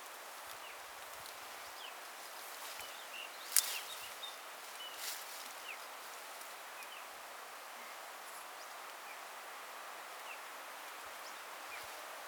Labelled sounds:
Western Osprey (Pandion haliaetus)
- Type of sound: call